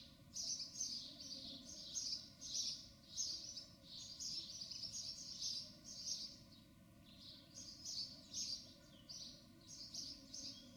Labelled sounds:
House Sparrow (Passer domesticus)